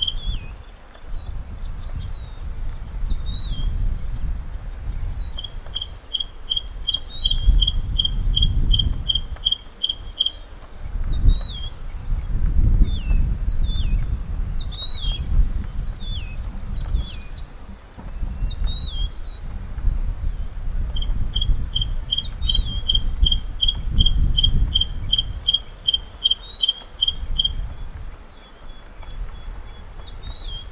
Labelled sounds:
Neddicky (Cisticola fulvicapilla)
- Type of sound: call